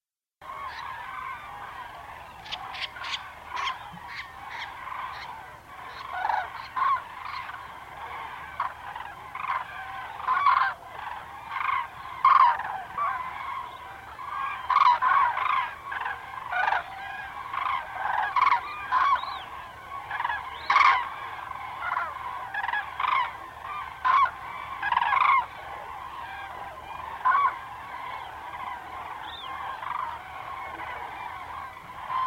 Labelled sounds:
Common Crane (Grus grus)
- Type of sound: call
- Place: NP Hortobagy, Hungary
- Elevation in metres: 110
- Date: 2009-10-03
- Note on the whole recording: Call from a roosting place